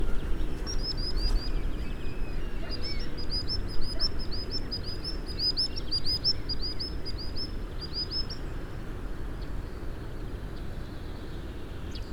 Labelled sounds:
Common Sandpiper (Actitis hypoleucos)
- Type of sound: song
- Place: Dervaig, Argyll and Bute, Scotland, United Kingdom
- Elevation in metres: 0
- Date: 2013-04-15 08:46
- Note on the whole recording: Common sandpiper song ... not filtered ... parabolic ... windy